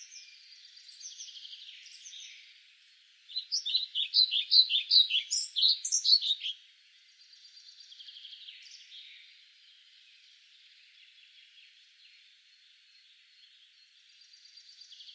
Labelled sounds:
European Pied Flycatcher (Ficedula hypoleuca)
- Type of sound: song